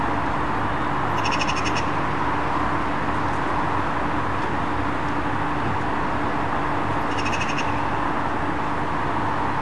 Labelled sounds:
Eurasian Magpie (Pica pica)
- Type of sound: alarm call
- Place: Reims, Marne., France
- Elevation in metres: 100
- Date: 2019-03-13 19:00